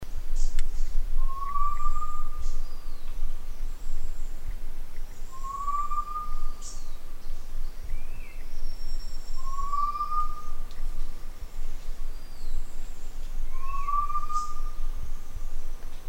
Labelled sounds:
Hill Partridge (Arborophila torqueola)
- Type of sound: call
- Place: Eaglenest Wildlife Sanctuary, Arunachal Pradesh, India
- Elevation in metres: 2550
- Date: 2011-04-18 10:45